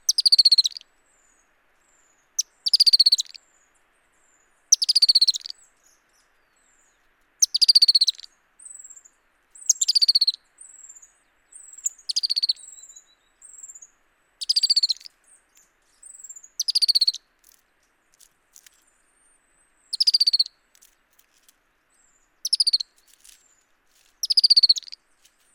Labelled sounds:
Marcapata Spinetail (Cranioleuca marcapatae)
- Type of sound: song